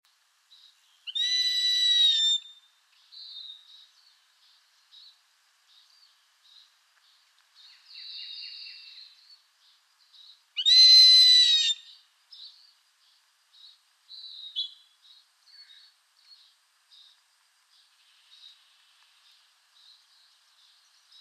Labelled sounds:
Zone-tailed Hawk (Buteo albonotatus)
- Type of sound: call
- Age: juvenile
- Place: Guadalupe Canyon, Peloncillo Mountains, Cochise County, Arizona, United States
- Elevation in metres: 1200
- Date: 2020-08-06 08:42
- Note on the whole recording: juvenile, mostly adult feathering, but tail looking short, standing about two meters above the nest high in a cottonwood; no adult visible, but call after 1:46 from a different bird?; either a begging call or a call in distress at my presence (I'm walking along the track through the canyon, and I was not super far from it; it did not seem agitated in any physical way); interval shortened at 2:18 for more of same bird on my way back, a little better